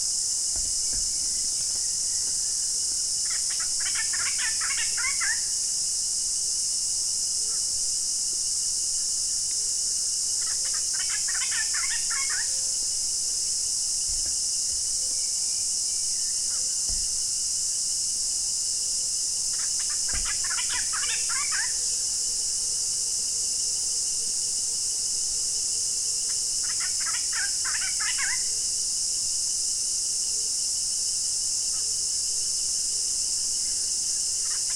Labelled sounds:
Swamp Palm Bulbul (Thescelocichla leucopleura)
- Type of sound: song